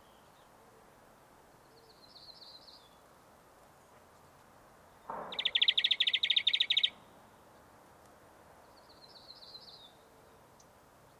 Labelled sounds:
Juniper Titmouse (Baeolophus ridgwayi)
- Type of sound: song